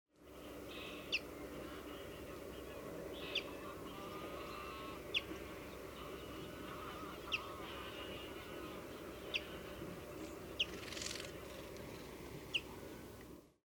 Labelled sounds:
Common Chaffinch (Fringilla coelebs)
- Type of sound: call, flight call
- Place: Doelpolder, Doel, Oost-Vlaanderen, Belgium
- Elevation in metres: 0
- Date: 2020-11-23 09:00
- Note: Single bird perched in a small tree